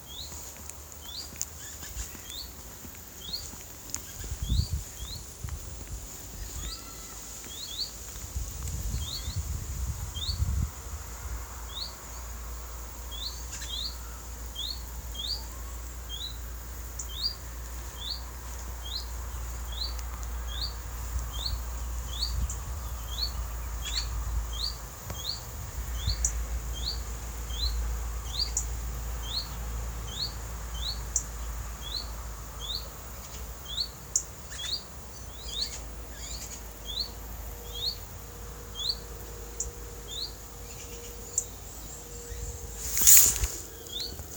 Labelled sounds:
Willow Warbler (Phylloscopus trochilus)